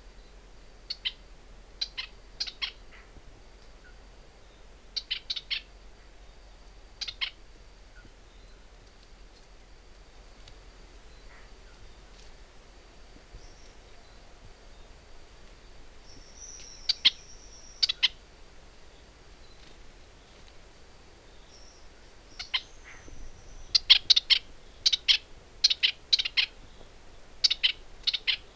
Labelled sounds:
Rufous-capped Spinetail (Synallaxis ruficapilla)